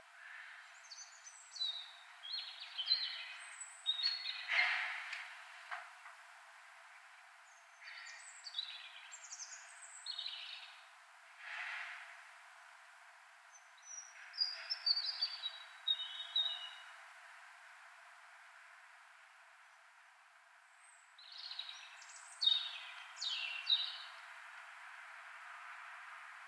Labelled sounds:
European Robin (Erithacus rubecula)
- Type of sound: song